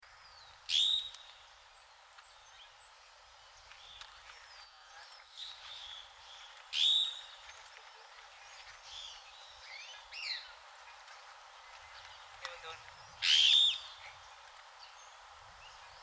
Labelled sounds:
Slaty-headed Parakeet (Psittacula himalayana)
- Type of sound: call
- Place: Bhimtal, Nainital, Uttarakhand, India
- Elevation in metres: 1500
- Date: 2016-04-03 11:00